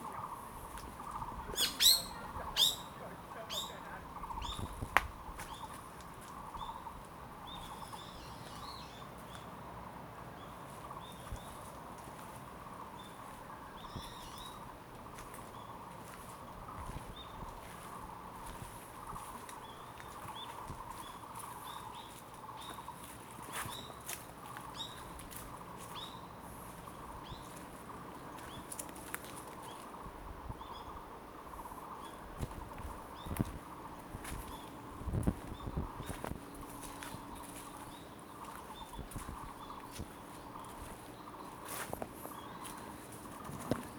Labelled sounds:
Brown-eared Bulbul (Hypsipetes amaurotis)
- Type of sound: flight call
- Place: Taiwan, New Taipei City
- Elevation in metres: 260
- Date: 2020-02-29 16:41